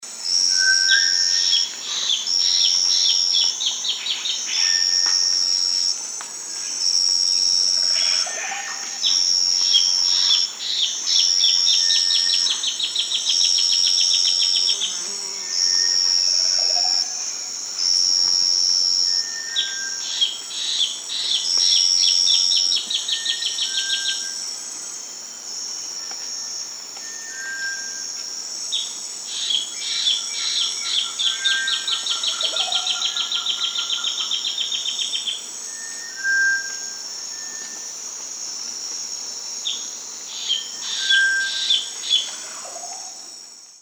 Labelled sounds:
Striated Antbird (Drymophila devillei)
- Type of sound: ST1 male song and half song
- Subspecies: devillei
- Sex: male
- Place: Reserva Extrativista Alto Juruá. Caipora, Brazil
- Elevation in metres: 230
- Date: 1999-09-19 07:25
- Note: Bamboo and cecropias. After playback